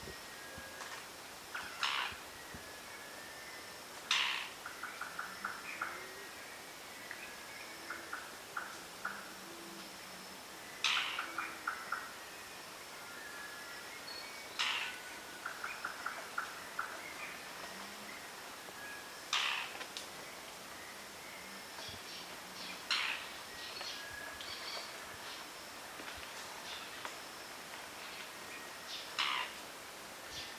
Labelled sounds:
Buff-throated Foliage-gleaner (Automolus ochrolaemus)
- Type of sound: call
- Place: Sistemas de Trilhas do PPBio, Parque Nacional do Viruá, Caracaraí, Roraima, Brazil
- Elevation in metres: 80
- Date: 2018-03-17 07:00